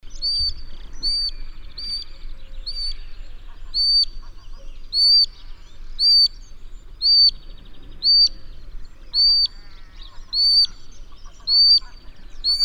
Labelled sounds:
Common Sandpiper (Actitis hypoleucos)
- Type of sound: call
- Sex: female, male
- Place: Dervaig, Argyll and Bute, Scotland, United Kingdom
- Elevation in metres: 0
- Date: 2008-04-21 07:13
- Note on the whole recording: Common sandpiper soundscape ... parabolic ... just piping